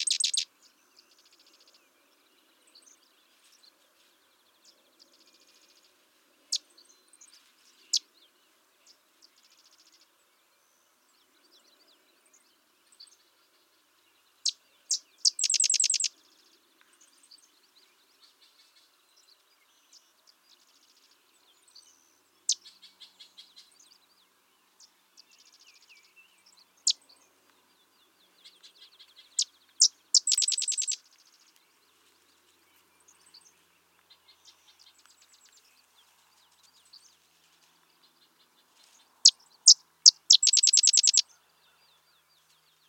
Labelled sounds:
Sedge Wren (Cistothorus stellaris)